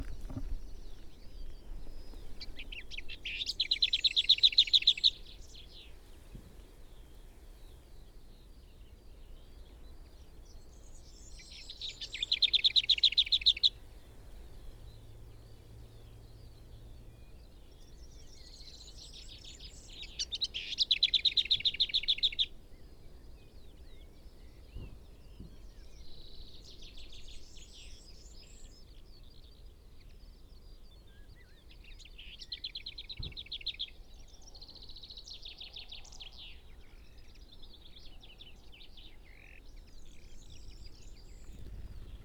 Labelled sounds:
Lesser Whitethroat (Curruca curruca)
- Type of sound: song
- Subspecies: curruca
- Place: Ryedale District (near West Lutton), North Yorkshire, England, United Kingdom
- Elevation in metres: 100
- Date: 2021-05-11 07:52